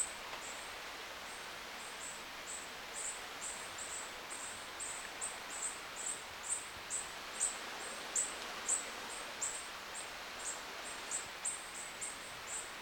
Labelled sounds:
Tawny-bellied Hermit (Phaethornis syrmatophorus)